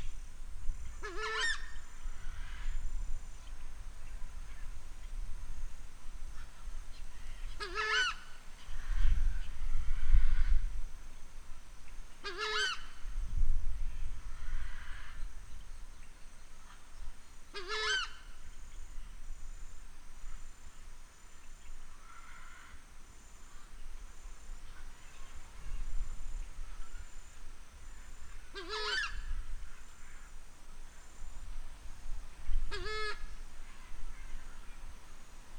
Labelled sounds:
Southern Screamer (Chauna torquata)
- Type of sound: alarm call